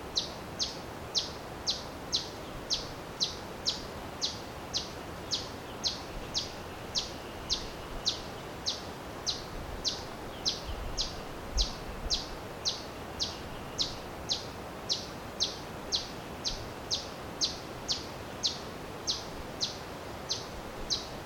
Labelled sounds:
Common Bush Tanager (Chlorospingus flavopectus)